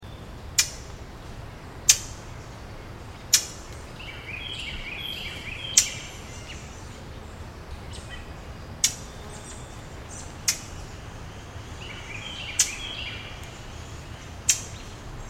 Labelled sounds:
Brown Thrasher (Toxostoma rufum)
- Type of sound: alarm call
- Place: Huntingdon Valley, PA, United States
- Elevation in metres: 50
- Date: 2010-07-12